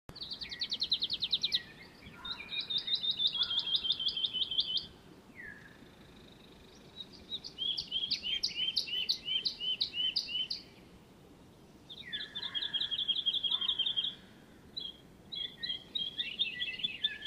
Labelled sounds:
Woodlark (Lullula arborea)
- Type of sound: song
- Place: Dahme-Spreewald (near Heidesee), Brandenburg, Germany
- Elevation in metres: 40
- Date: 2016-06-09 05:40